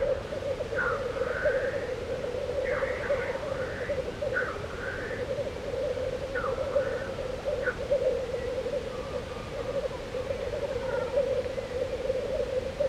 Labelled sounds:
Black Grouse (Lyrurus tetrix)
- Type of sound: song